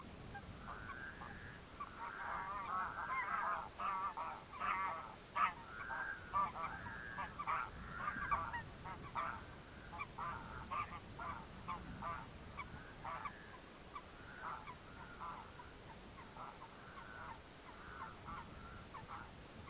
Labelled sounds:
Greylag Goose (Anser anser)
- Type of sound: call
- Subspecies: rubrirostris
- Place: Bayankhongor, Mongolia
- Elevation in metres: 1200
- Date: 2017-05-26 09:00